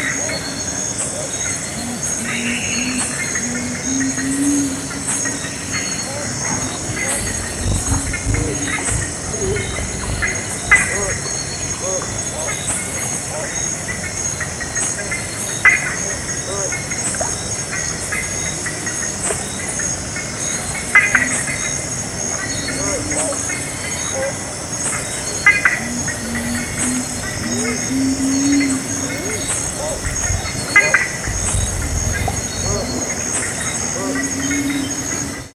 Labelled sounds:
Nocturnal Curassow (Nothocrax urumutum)
- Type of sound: song